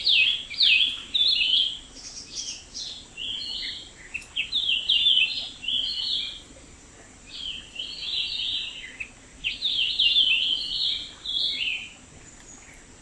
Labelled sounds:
Puff-backed Bulbul (Euptilotus eutilotus)
- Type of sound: song